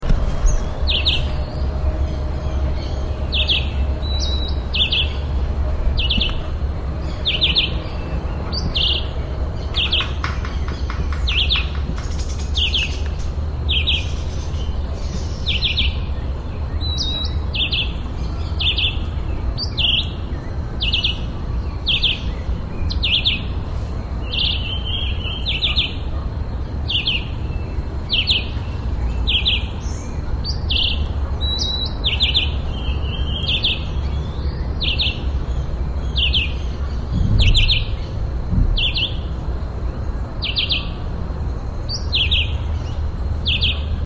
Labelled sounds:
Chivi Vireo (Vireo chivi)
- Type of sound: song
- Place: Goiânia, Goiás., Brazil
- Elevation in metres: 720
- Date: 2009-09-16 07:00
- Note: Setor Samambaia - Todos os anos no fim de setembro eles chegam espalhando seu canto . Espécie empoleirada nas grimpas de um anjico(Adanatera colubrina) florido - Lago do condomínio Samambaia, Campus II